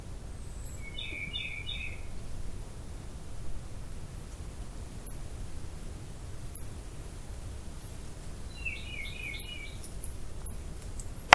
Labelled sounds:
Ryukyu Robin (Larvivora komadori)
- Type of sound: song
- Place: Amami national forest Amami Island, Japan
- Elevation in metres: 250
- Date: 2013-06-06 10:30